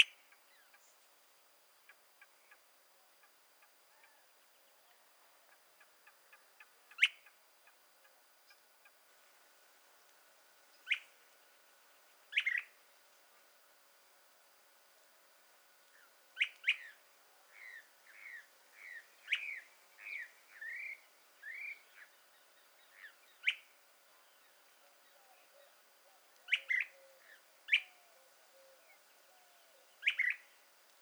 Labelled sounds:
Brown-crested Flycatcher (Myiarchus tyrannulus)
- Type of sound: call